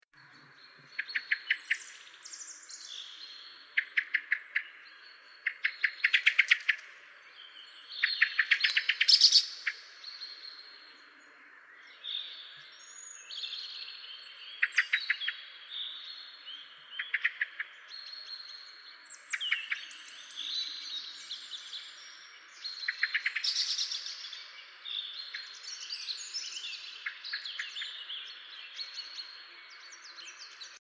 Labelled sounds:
Common Blackbird (Turdus merula)
- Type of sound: alarm call
- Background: Lijsters)
- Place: Waharday, Luxembourg, Belgium
- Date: 2007-03-17 16:45